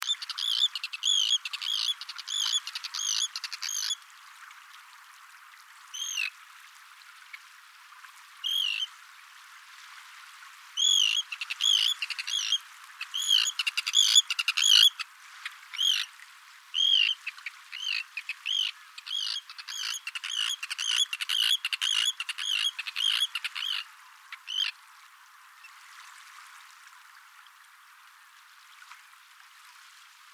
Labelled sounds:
Arctic Tern (Sterna paradisaea)
- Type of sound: call
- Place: Chablais de Cudrefin, VD, Switzerland
- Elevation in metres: 420
- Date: 2014-06-03 11:30